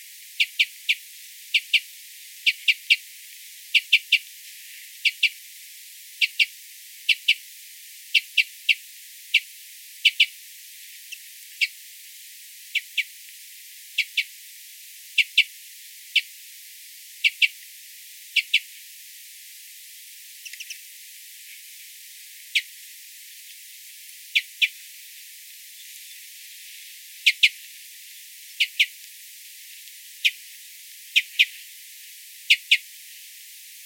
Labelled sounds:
Red Crossbill (Loxia curvirostra)
- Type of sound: call